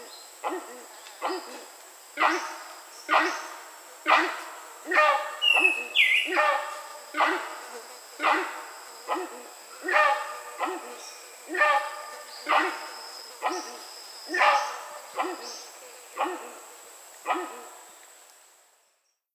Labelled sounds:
Horned Screamer (Anhima cornuta)
- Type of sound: song
- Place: Reserva Natural Palmarí, Rio Javarí, AM, Brazil
- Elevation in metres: 80
- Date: 2020-09-28 09:30
- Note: same as XC665573